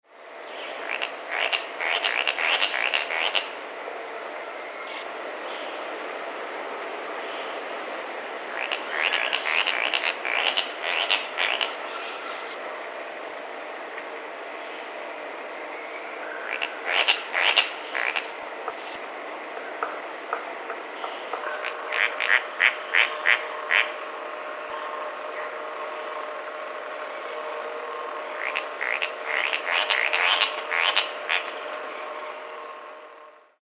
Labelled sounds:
Black-tailed Tityra (Tityra cayana)
- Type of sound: song
- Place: La Vencedora, Caaguazu, Paraguay
- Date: 2002-08-31